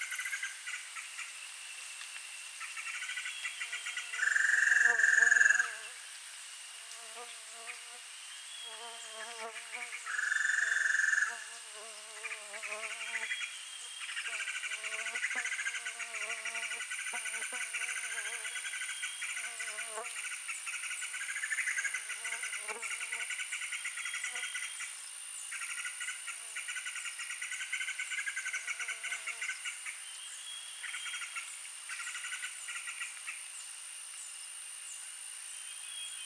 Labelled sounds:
White-headed Wood Hoopoe (Phoeniculus bollei)
- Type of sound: call